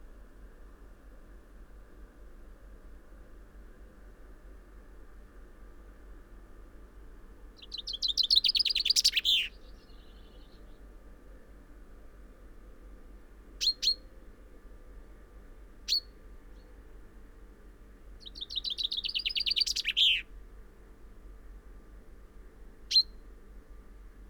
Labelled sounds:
Common Chaffinch (Fringilla coelebs)